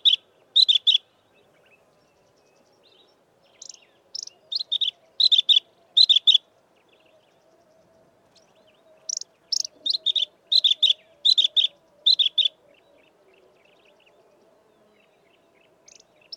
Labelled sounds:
Long-billed Crombec (Sylvietta rufescens)
- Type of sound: song